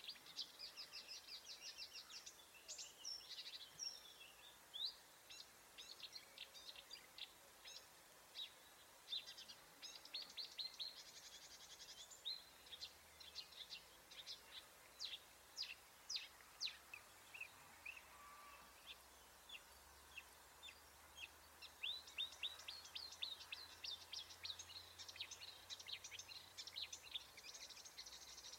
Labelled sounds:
Marsh Warbler (Acrocephalus palustris)